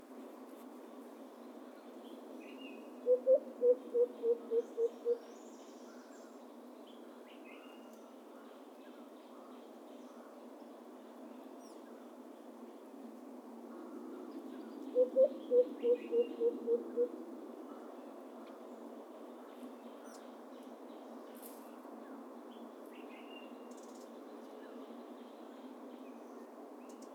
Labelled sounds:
Blue-headed Coucal (Centropus monachus)
- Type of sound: song
- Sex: male
- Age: adult
- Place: Zoological and Botanical Park of Brazzaville (near Brazzaville), Brazzaville, Congo (Brazzaville)
- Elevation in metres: 340
- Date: 2023-03-26 10:30
- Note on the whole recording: Filter used to reduce background city noise, volume increased. Pair of birds in bushes next to the path in the Zoo, very overgrown degraded forest. Sunny morning